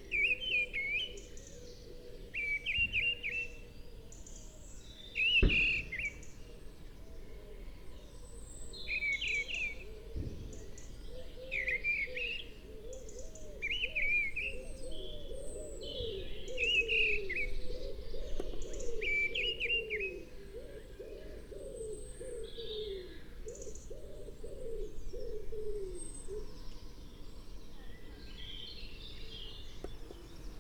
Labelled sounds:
Mistle Thrush (Turdus viscivorus)
- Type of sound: song